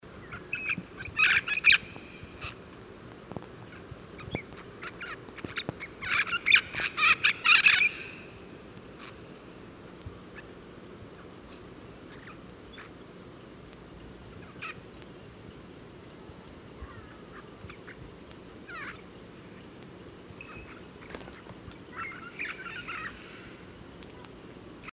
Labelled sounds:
Scaly-naped Amazon (Amazona mercenarius)
- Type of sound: flight call
- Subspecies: canipalliata
- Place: Azuay: Sural 8 km SW Molleturo, Ecuador
- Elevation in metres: 2650
- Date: 1991-03-05 18:16